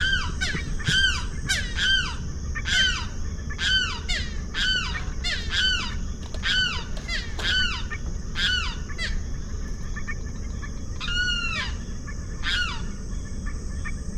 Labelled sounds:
Limpkin (Aramus guarauna)
- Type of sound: song
- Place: Minatitlan, refineria de SAnta Alejandrina, Veracruz, Mexico
- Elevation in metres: 40
- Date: 2015-12-02 05:30